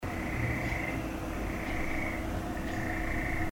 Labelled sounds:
Stiles's Tapaculo (Scytalopus stilesi)
- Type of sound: call
- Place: La Pastora (SFF Otun/Quimbaya), corregimiento La Florida, Pereira, Risaralda, Colombia
- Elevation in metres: 1900
- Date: 2008-09-15 08:00